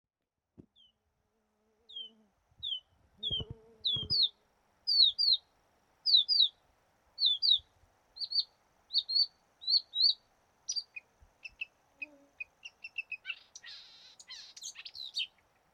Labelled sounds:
Marsh Warbler (Acrocephalus palustris)
- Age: adult
- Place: Tierp Municipality, Uppsala County, Sweden
- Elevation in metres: 30
- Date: 2022-06-14 22:10